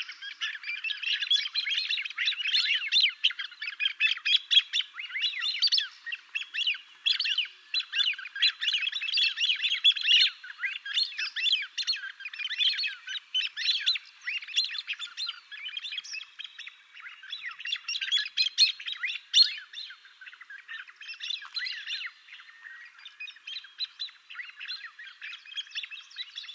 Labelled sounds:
Grey-winged Francolin (Scleroptila afra)
- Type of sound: call